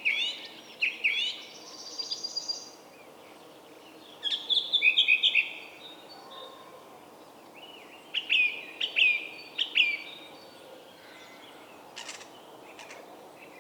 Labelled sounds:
Song Thrush (Turdus philomelos)
- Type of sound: song